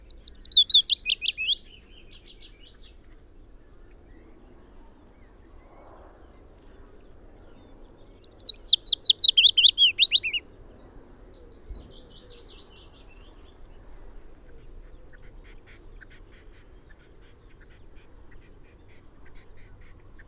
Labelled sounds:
Willow Warbler (Phylloscopus trochilus)
- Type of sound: song
- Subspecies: trochilus
- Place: Ryedale District (near West Lutton), North Yorkshire, England, United Kingdom
- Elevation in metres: 100
- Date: 2018-04-22 05:47